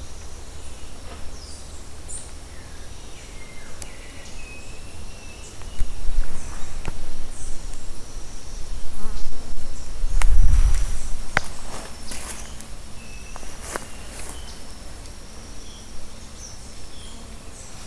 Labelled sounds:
Emerald Tanager (Tangara florida)
- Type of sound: call